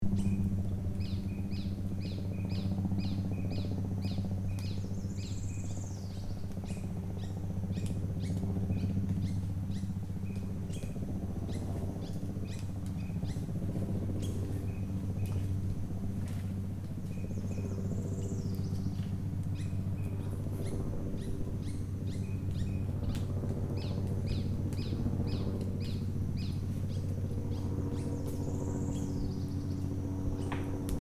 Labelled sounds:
Ochre-bellied Flycatcher (Mionectes oleagineus)
- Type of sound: song
- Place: Santa Fé de Antioquia, Antioquia, Colombia
- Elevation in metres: 700
- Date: 2017-06-23 16:00